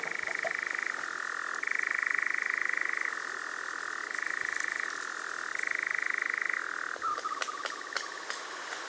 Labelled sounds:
European Nightjar (Caprimulgus europaeus)
- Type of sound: call, song
- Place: Laroque-de-Fa, Aude, Occitanie, France
- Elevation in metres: 550
- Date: 2020-07-23 06:00